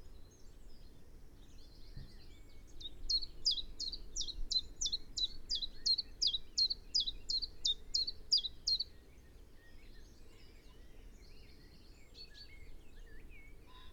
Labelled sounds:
Common Chiffchaff (Phylloscopus collybita)
- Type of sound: song